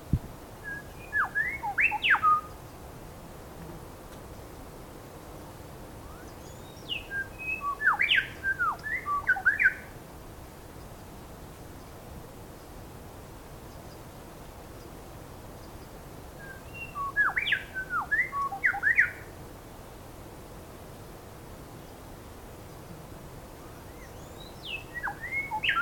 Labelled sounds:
Whiskered Wren (Pheugopedius mystacalis)